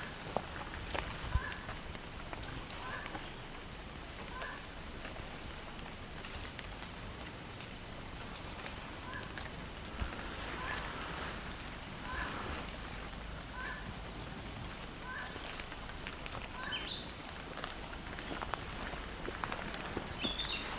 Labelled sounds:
Grey-hooded Bush Tanager (Cnemoscopus rubrirostris)
- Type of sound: song